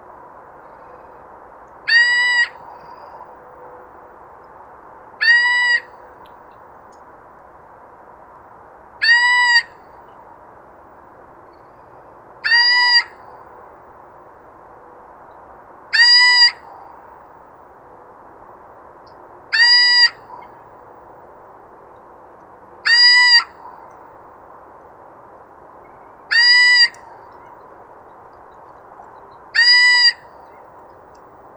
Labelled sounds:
Little Owl (Athene noctua)
- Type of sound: song